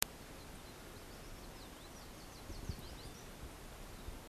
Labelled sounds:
Golden-fronted Whitestart (Myioborus ornatus)
- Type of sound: song
- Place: La Lana, San Pedro de los Milagros, Antioquia, Colombia
- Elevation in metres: 2700